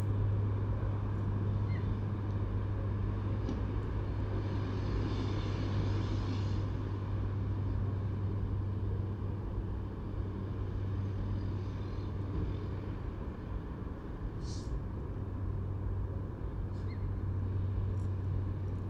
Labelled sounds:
Eurasian Coot (Fulica atra)
- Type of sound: nocturnal flight call
- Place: Kreisfreie Stadt Augsburg (near Augsburg), Schwaben, Bayern, Germany
- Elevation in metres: 480
- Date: 2024-04-02 21:24
- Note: Noise reduction 12dB